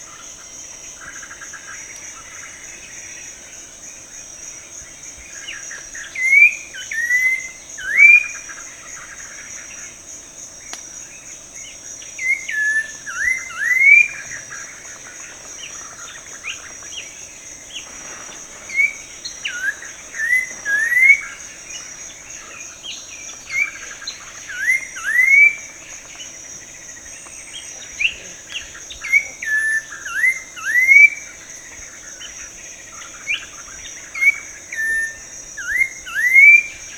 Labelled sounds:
Tanzanian Illadopsis (Illadopsis distans)
- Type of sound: song